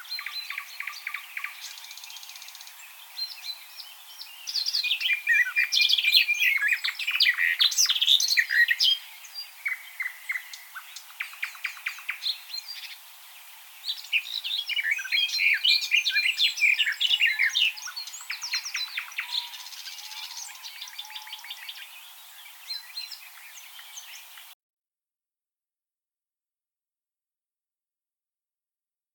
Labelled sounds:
Garden Warbler (Sylvia borin)
- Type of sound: song